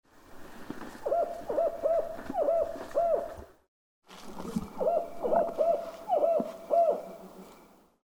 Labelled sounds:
Fulvous Owl (Strix fulvescens)
- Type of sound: song
- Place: Montecristo National Park, El Salvador
- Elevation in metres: 2200
- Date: 2015-05-14 02:30
- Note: Dos grabaciones unidas y amplificadas. Ambas grabaciones en el mismo sitio, grabadas con minutos de separación